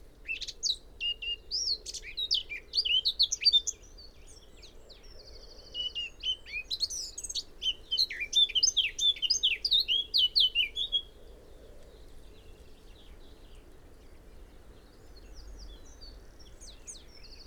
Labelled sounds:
Eurasian Blackcap (Sylvia atricapilla)
- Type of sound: song